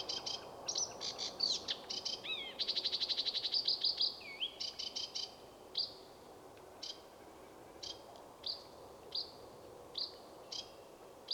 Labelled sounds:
Sedge Warbler (Acrocephalus schoenobaenus)
- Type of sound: song